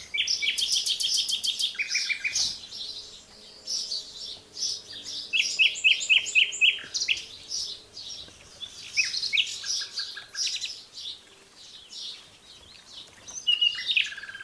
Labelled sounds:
House Sparrow (Passer domesticus)